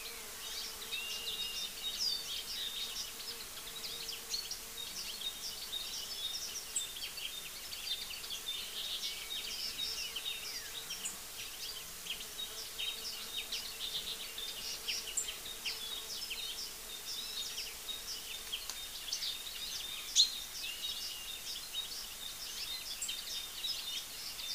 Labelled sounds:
Common Linnet (Linaria cannabina)